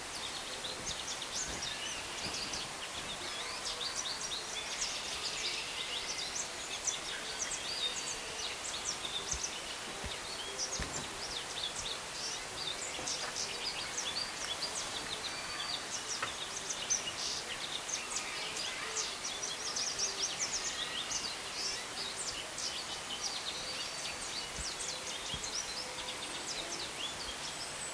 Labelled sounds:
American Goldfinch (Spinus tristis)
- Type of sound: song
- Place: Croton Point Park, Croton-on-Hudson, Westchester County, New York, United States
- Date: 2011-06-13 15:00